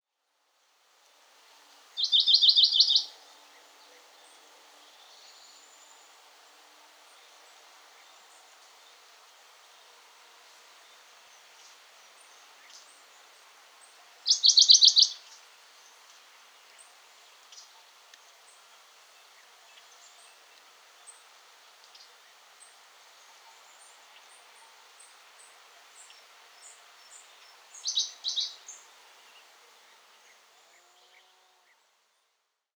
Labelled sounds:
Western Bonelli's Warbler (Phylloscopus bonelli)
- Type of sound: song
- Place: Riveira do Camba, Caldesiños, Viana do Bolo, Ourense, Galicia, Spain
- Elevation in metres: 750
- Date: 2023-07-29 10:30